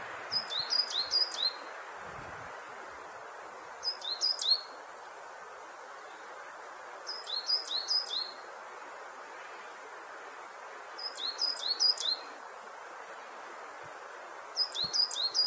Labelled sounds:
Coal Tit (Periparus ater)
- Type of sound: call